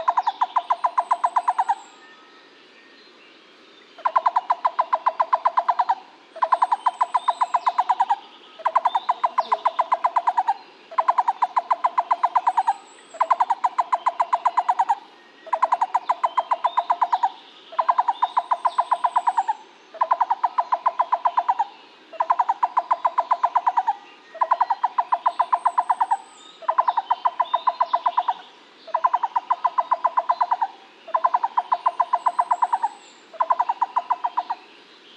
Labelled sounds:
Chinese Barbet (Psilopogon faber)
- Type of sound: song